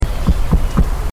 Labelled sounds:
Greater Rhea (Rhea americana)
- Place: Leopoldo de Bulhões - Goiás, Brazil
- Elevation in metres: 970
- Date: 2009-08-15 17:20
- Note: Indivíduo juvenil desgarrado do bando vocalizando ao se assustar com o fotografo